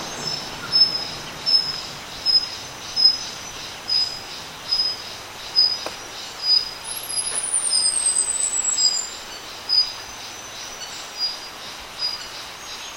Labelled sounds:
Slaty-backed Forktail (Enicurus schistaceus)
- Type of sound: call
- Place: Fraser's Hill, Pahang, Malaysia
- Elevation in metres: 1200
- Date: 2013-09-11 14:00
- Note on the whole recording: On the side of the street at the edge of the village